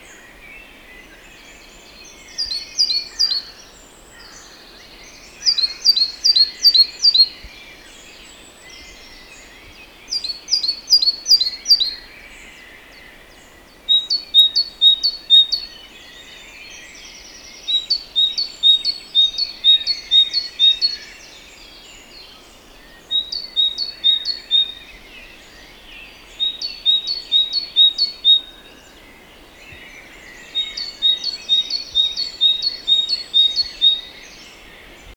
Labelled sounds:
Great Tit (Parus major)
- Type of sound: song